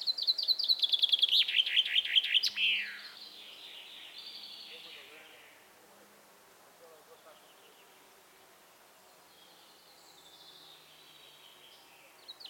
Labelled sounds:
Common Chaffinch (Fringilla coelebs)
- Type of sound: song